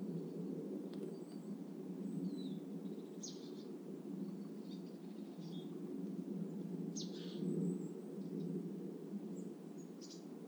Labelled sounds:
Marsh Tit (Poecile palustris)
- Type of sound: call